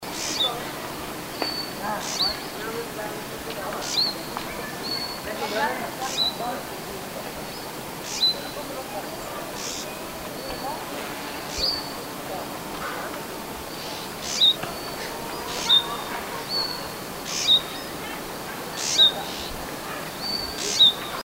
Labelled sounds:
Grey Bush Chat (Saxicola ferreus)
- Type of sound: call
- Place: Tashigang, Trashigang, Bhutan
- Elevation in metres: 800
- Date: 2012-11-19 17:00
- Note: One of three birds calling at the edge of an agricultural field